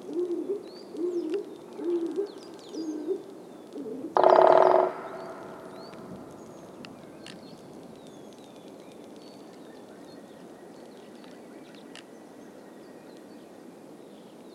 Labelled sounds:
Stock Dove (Columba oenas)